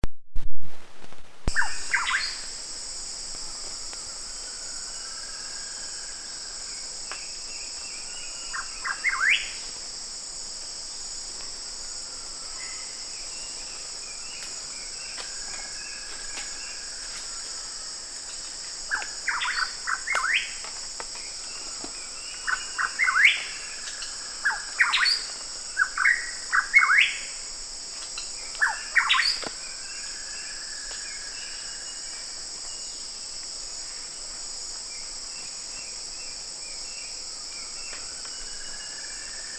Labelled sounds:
Raja Ampat Pitohui (Pitohui cerviniventris)
- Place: Waigeo Selatan, Raja Ampat Regency, West Papua, Indonesia
- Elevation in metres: 20
- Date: 2022-10-19 08:00